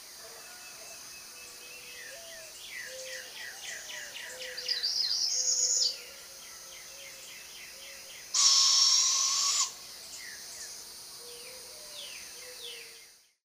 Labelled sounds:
Barred Owl (Strix varia)
- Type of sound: begging call